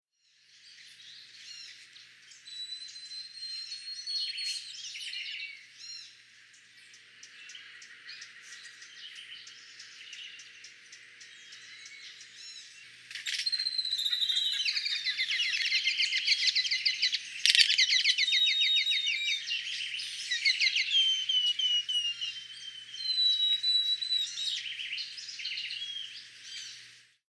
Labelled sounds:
Cinnamon Becard (Pachyramphus cinnamomeus)
- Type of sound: song and call
- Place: La Selva biological station, Heredia, Costa Rica
- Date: 2010-03-13 17:30
- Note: Interaction of two birds